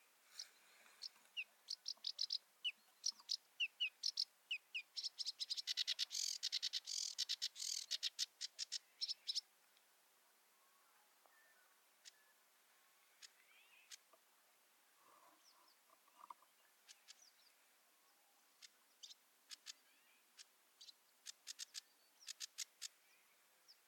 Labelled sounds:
Sedge Warbler (Acrocephalus schoenobaenus)
- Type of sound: song
- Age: adult
- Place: Molozew Dune Reserve, Gmina Jabłonna Lacka (near Mołożew-Wieś), Sokołów County, Masovian Voivodeship, Poland
- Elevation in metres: 110
- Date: 2023-07-21 05:30
- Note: river bank, reeds